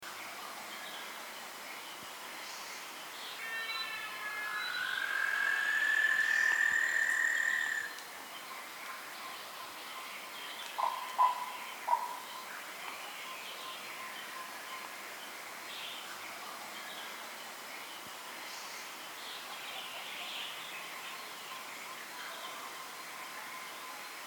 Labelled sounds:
Scaly-throated Honeyguide (Indicator variegatus)
- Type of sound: song
- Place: Dlinza Forest, Eshowe, South Africa
- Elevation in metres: 500
- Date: 2019-11-09 14:49